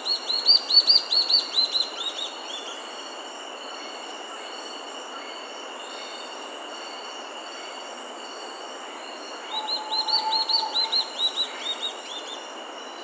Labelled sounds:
Spot-backed Antbird (Hylophylax naevius)
- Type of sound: song